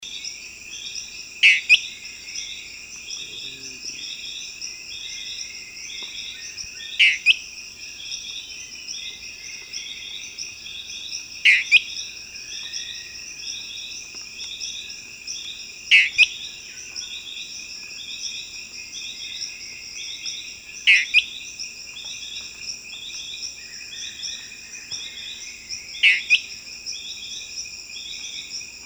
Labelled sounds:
Dwarf Tyrant-Manakin (Tyranneutes stolzmanni)
- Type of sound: song
- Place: Reserva Extrativista Alto Juruá. Foz do Tejo, Brazil
- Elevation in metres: 220
- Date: 1999-09-28 09:35
- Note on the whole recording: transitional várzea/terra firme forest